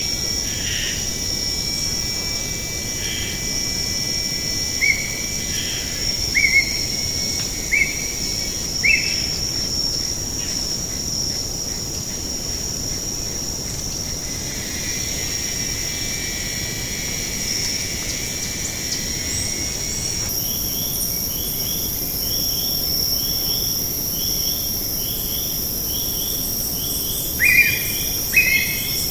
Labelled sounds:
Crested Eagle (Morphnus guianensis)
- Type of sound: call
- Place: Rio Bigal Reserve, Orellana, Ecuador
- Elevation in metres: 950
- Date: 2019-08-14 15:30
- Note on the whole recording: Unseen bird heard calling repeatedly from canopy, where it was hidden from us, in primary foothill forest along eastern slope of the Andes. By the time we were able to set up the recording device, the bird had stopped calling steadily, and was only "chirping" at long intervals. After 15 minutes of waiting, we played two different recordings, first that of Black-and-white Hawk-Eagle/Spizatur melanoleucus, which got no response, and next Crested Eagle/Morphnus guianensis, which resulted in the bird immediately flying off and calling repeatedly. As it flew off we caught a brief glimpse of a large raptor, quite light underneath, with what seemed to us as broad wings. The recording submitted begins with 4 "chirps" from early in the approximately15 minute period we were with the bird, then cuts most of the "dead time," resuming at the 27 second mark with the bird's response to the Crested Eagle playback. Note: Ornate Hawk Eagle is commonly encountered in the area, and one who's calls we know well. However, the deeper pitch of the calls, and steady rhythm, have led us to dismiss Spizaetus ornatus as a possibility